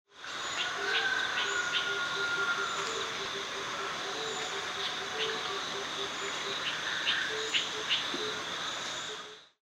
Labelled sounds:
Black-throated Wattle-eye (Platysteira peltata)
- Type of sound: call
- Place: Danish Forest, Arusha, Tanzania
- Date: 2019-11-09 12:00